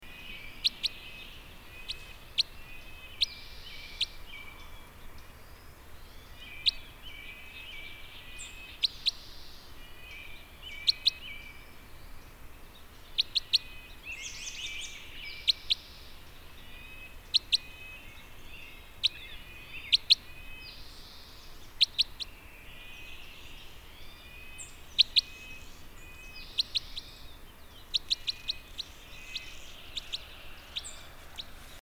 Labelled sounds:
Red Crossbill (Loxia curvirostra)
- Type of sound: call
- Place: Samish Island, Skagit Co., Washington, United States
- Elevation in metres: 15
- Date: 2011-04-22 07:20
- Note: natural vocalization; 'type 4' calls from a young male perched on the top of a tall conifer